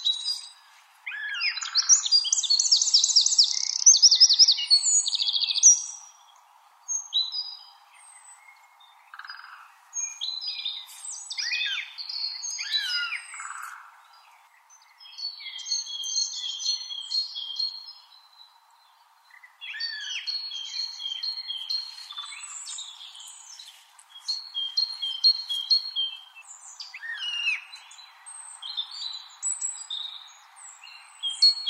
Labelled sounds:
Eurasian Jay (Garrulus glandarius)